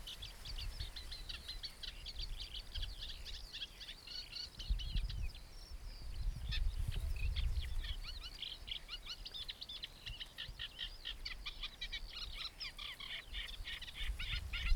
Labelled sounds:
Sedge Warbler (Acrocephalus schoenobaenus)
- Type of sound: song